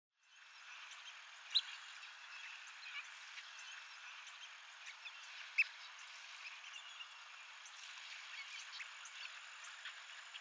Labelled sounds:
Long-billed Dowitcher (Limnodromus scolopaceus)
- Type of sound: call, flight call
- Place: Viera Wetlands, Florida, United States
- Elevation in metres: 10
- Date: 2013-11-30 09:30
- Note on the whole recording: about two dozen feeding birds, 1/2 flew away